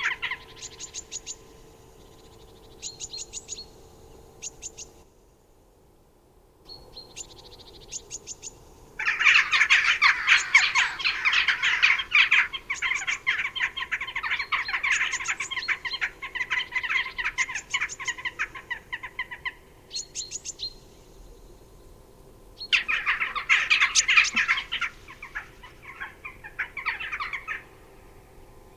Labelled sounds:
Western Jackdaw (Coloeus monedula)
- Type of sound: call